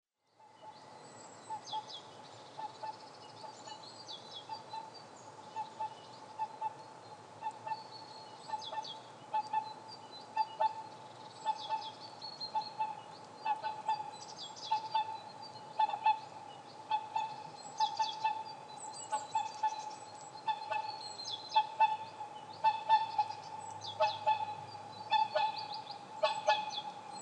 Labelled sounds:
Whooper Swan (Cygnus cygnus)
- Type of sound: flight call, wing beats
- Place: Gysinge area, Sweden
- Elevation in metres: 60
- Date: 2014-03-02 07:05